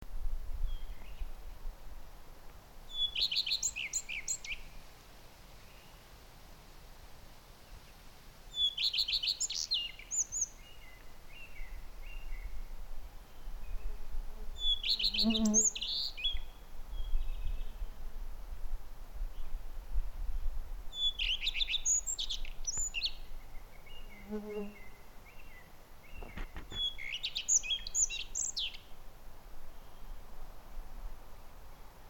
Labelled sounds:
Common Redstart (Phoenicurus phoenicurus)
- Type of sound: song
- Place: Sodankylä, Northern Lapland, Lapland, Finland
- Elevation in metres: 340
- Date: 2019-06-16 01:30
- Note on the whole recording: Mâle observé sur un Pinus sylvestris (Pinède non exploitée)